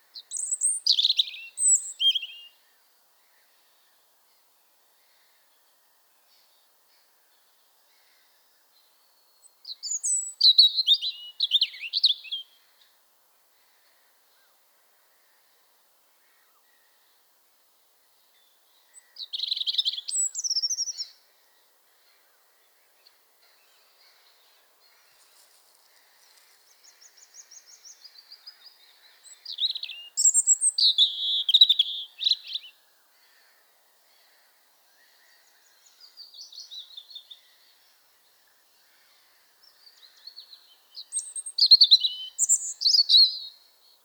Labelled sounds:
European Robin (Erithacus rubecula)
- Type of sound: song